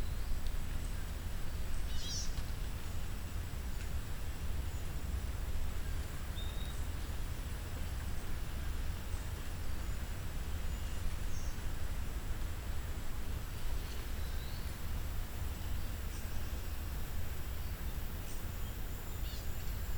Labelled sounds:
White-browed Gnatcatcher (Polioptila bilineata)